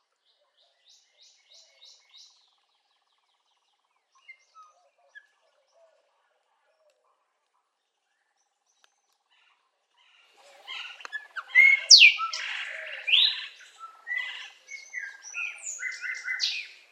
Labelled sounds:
Sinaloa Wren (Thryophilus sinaloa)